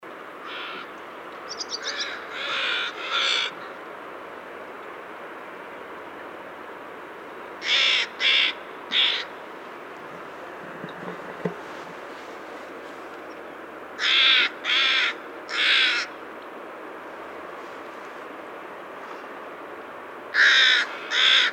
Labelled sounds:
American Crow (Corvus brachyrhynchos)
- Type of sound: call
- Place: Hyder, Alaska, United States
- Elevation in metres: 0
- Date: 2014-06-23 10:47